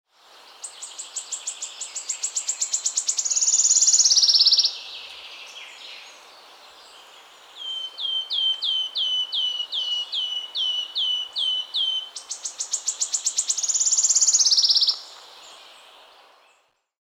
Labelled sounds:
Wood Warbler (Phylloscopus sibilatrix)
- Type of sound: song
- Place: Kreisfreie Stadt München (near München), Oberbayern, Bayern, Germany
- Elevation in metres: 550
- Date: 2021-06-16 10:30